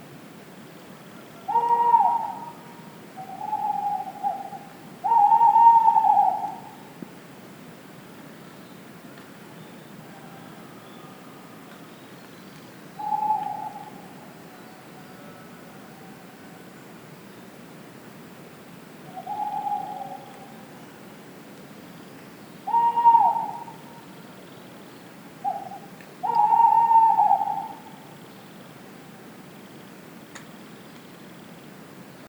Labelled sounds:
Tawny Owl (Strix aluco)